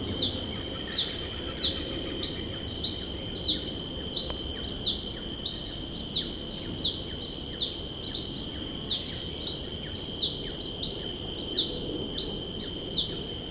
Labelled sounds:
Brown-throated Sunbird (Anthreptes malacensis)
- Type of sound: song
- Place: Pulau Ubin, Singapore
- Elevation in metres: 0
- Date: 2021-06-12 12:00